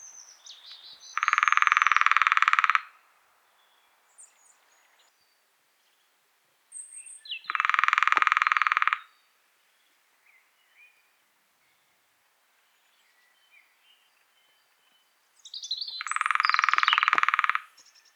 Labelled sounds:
Lesser Spotted Woodpecker (Dryobates minor)